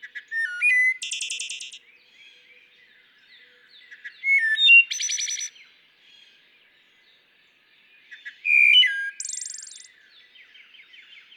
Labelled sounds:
Wood Thrush (Hylocichla mustelina)
- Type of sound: dawn song